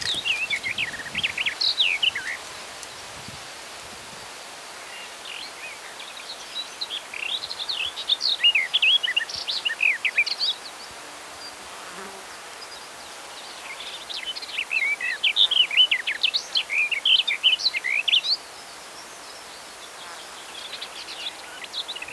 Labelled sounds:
Garden Warbler (Sylvia borin)